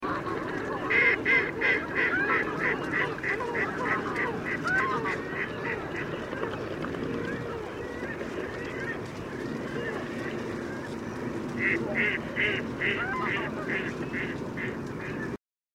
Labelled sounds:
Mallard (Anas platyrhynchos)
- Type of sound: call
- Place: Birieux, Ain, Auvergne-Rhône-Alpes, France
- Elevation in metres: 280
- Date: 2018-12-23 11:00